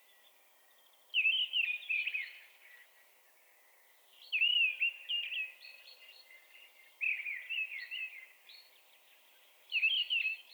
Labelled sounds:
Mistle Thrush (Turdus viscivorus)
- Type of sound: song